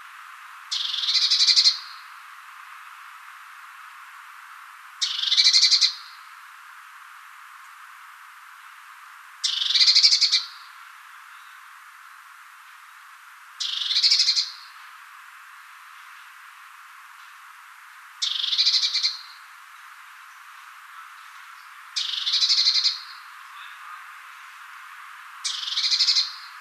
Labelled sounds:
Eurasian Blue Tit (Cyanistes caeruleus)
- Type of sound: call